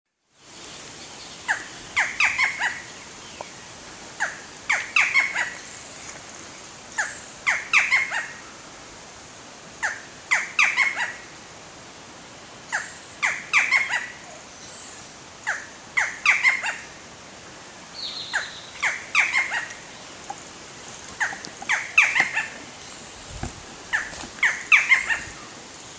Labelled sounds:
Barred Forest Falcon (Micrastur ruficollis)
- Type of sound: song
- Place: Intervales State Park, São Paulo, Brazil
- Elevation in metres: 850
- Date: 2012-11-26 07:30